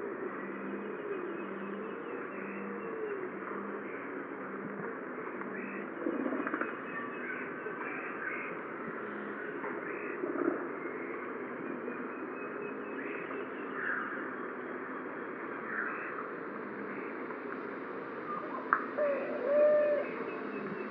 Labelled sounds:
Scarlet-breasted Fruit Dove (Ptilinopus bernsteinii)
- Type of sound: song